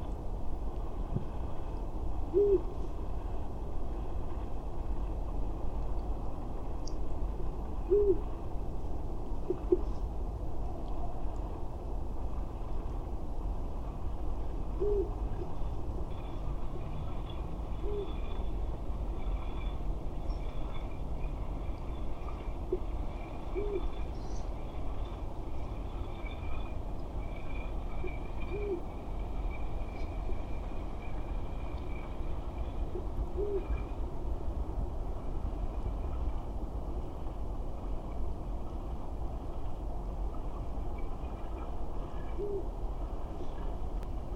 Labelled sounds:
Eurasian Eagle-Owl (Bubo bubo)
- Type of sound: song